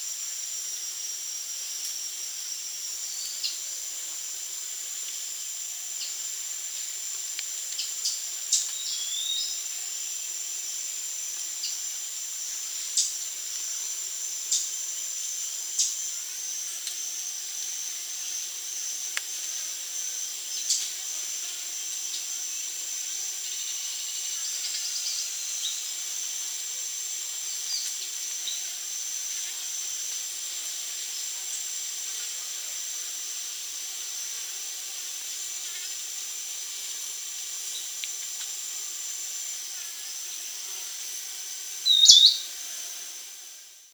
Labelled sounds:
Forest Elaenia (Myiopagis gaimardii)
- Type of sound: call